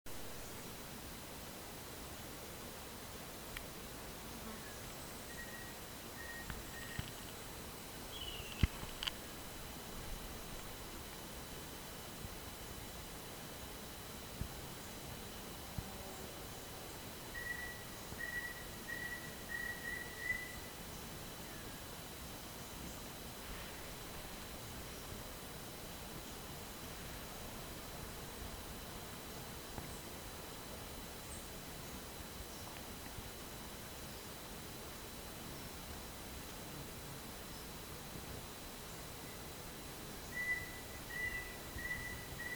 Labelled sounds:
Chestnut-naped Antpitta (Grallaria nuchalis)
- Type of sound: song
- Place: Rio Blanco Reserve. Manizales. Caldas, Colombia
- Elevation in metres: 1100
- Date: 2011-02-12 07:00